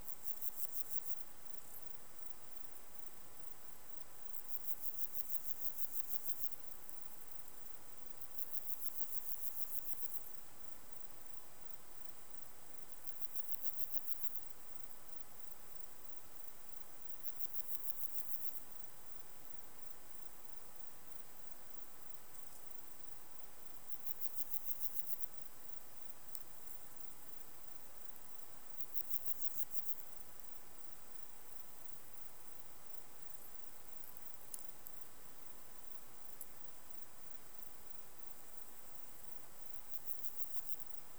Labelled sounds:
Uhagon's Grasshopper (Omocestus uhagonii)
- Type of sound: calling song
- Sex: male
- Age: adult
- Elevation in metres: 1950
- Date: 2019-07-14